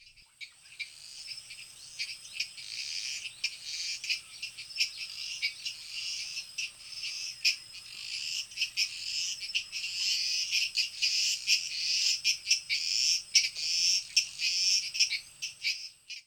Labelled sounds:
Northern Dwarf Tree Frog (Litoria bicolor)
- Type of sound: advertisement call
- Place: Middle Point, Litchfield Municipality, Northern Territory, Australia
- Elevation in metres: 0
- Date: 2023-12-26 19:20